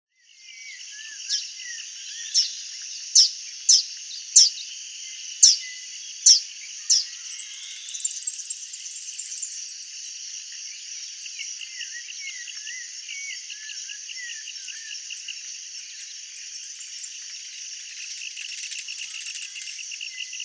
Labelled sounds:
Yellow Bishop (Euplectes capensis)
- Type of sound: song
- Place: Mkushi farm region, Central province, Zambia
- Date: 2017-12-15 07:00